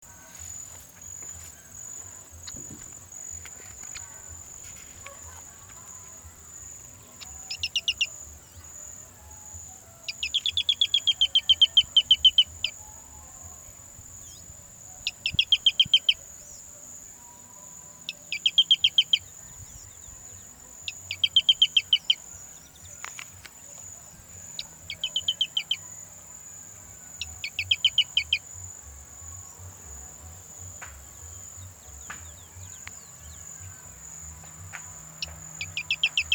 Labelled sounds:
Grey-breasted Crake (Laterallus exilis)
- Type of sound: call, song
- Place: Puerto Leguizamo, Putumayo, Colombia
- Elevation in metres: 180
- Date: 2015-04-07 10:30
- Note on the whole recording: Individuo escuchado en pastizal (Altura aprox 1m) en recorrido Vía Secundaria del Municipio de Leguizamo vía hacia la Sede del SENA. Audio grabado por Judit Jaramillo Guerrero en Transecto realizado con Orlando Acevedo Charry, Victor Hugo Capera Moreno y Luisa Fernanda Chavez Paz. (Id constatado por Orlando Acevedo Charry individuo capturado usando este corte como playback)